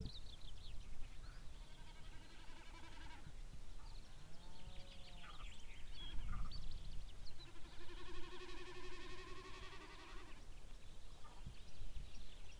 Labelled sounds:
Common Snipe (Gallinago gallinago)
- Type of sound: drumming, song
- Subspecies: gallinago
- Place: Pau Velho, Praia da Vitória, Azores, Portugal
- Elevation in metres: 440
- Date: 2023-04-08 09:22